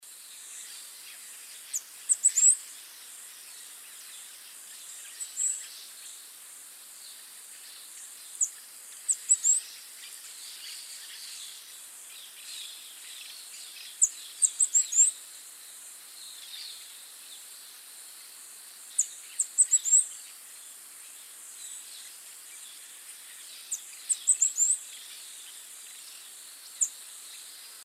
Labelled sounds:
Brown Tanager (Orchesticus abeillei)
- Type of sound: song
- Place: Rio Bracuí, Angra dos Reis, Rio de Janeiro, Brazil
- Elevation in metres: 360
- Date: 1997-02-18 14:00
- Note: DCB 156-4